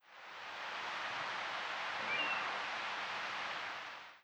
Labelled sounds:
European Golden Plover (Pluvialis apricaria)
- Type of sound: nocturnal flight call
- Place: Tartu, Tartu City, Tartu maakond, Estonia
- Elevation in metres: 70
- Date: 2020-09-25 05:00
- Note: I am not 100% confident that Grey Plover can be exluded